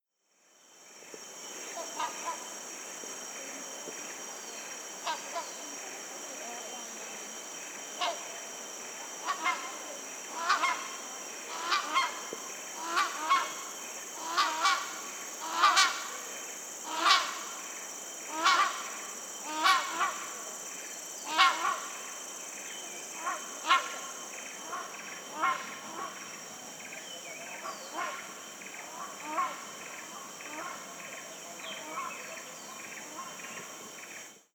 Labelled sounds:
Rhinoceros Hornbill (Buceros rhinoceros)
- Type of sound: call
- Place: nr. Lesan Protection Forest, Kabupaten Berau, Kalimantan Timur, Indonesia
- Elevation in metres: 90
- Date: 2019-06-25 13:00